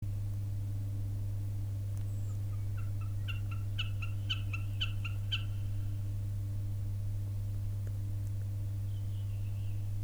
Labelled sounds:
Common Snipe (Gallinago gallinago)
- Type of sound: call-song
- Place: Surgutsky District, Khanty-Mansiyskiy avtonomnyy okrug, Russian Federation
- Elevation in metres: 60
- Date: 2018-05-28 21:00